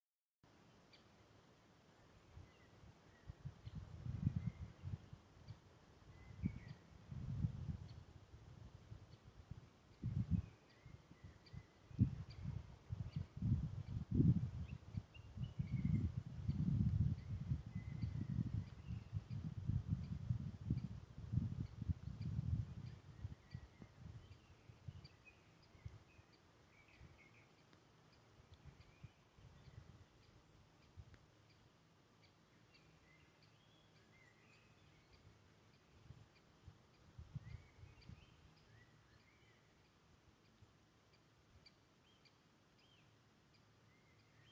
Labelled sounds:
Great Spotted Woodpecker (Dendrocopos major)
- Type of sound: song
- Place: Bibbiena, Provincia di Arezzo, Toscana, Italy
- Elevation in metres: 420
- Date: 2021-03-09 16:30